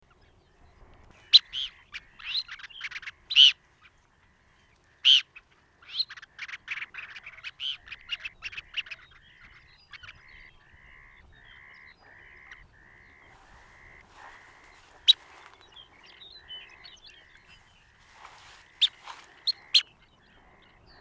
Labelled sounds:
Red Phalarope (Phalaropus fulicarius)
- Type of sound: call
- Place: Freshwater Lake, Barrow, North Slope Borough, Alaska, United States
- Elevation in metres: 10
- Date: 2013-06-12 23:55
- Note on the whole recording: calls from a pair of birds on a medium-sized tundra pool as they moved in front of me as I approached them, flying a few times but mostly just swimming along and interacting with each other